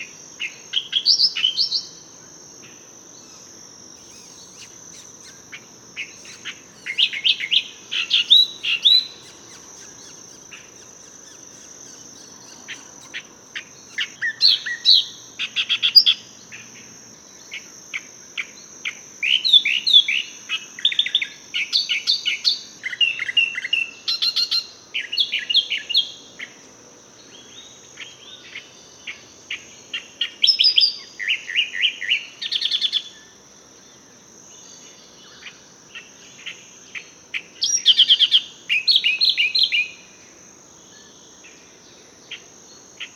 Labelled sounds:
Australian Reed Warbler (Acrocephalus australis)
- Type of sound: song